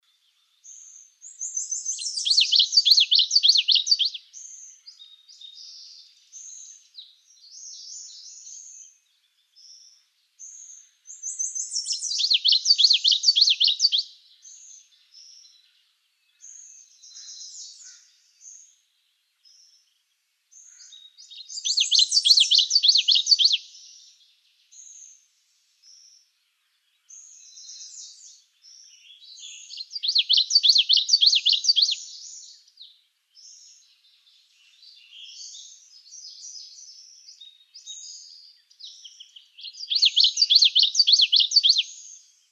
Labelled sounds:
Common Yellowthroat (Geothlypis trichas)
- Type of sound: song
- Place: Tyhee Lake Provincial Park, near Telkwa, British Columbia, Canada
- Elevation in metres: 500
- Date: 2014-06-22 05:03
- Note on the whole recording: subspecies ?--near the arizela/campicola border; Individual No 1 recorded here; interval shortened at 1:54